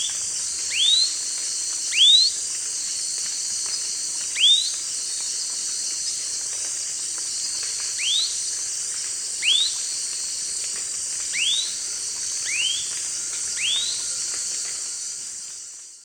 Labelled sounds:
Long-tailed Tyrant (Colonia colonus)
- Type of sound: call